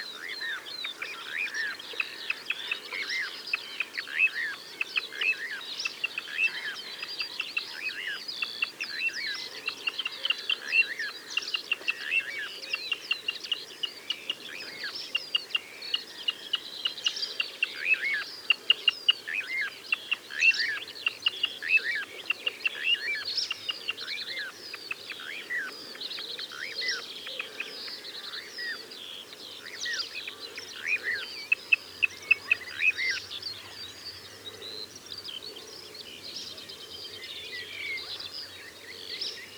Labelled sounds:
Little Ringed Plover (Charadrius dubius)
- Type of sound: call